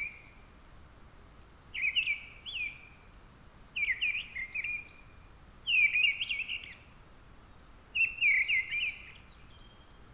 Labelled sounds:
Mistle Thrush (Turdus viscivorus)
- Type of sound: song